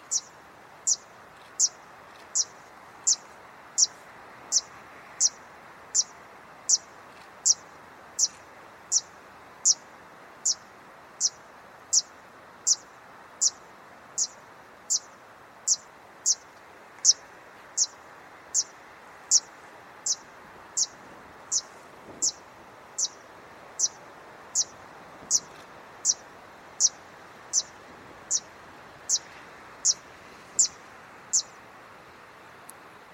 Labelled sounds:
Zitting Cisticola (Cisticola juncidis)
- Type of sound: song